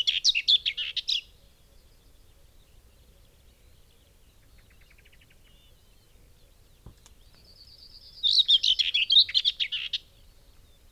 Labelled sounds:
Common Whitethroat (Curruca communis)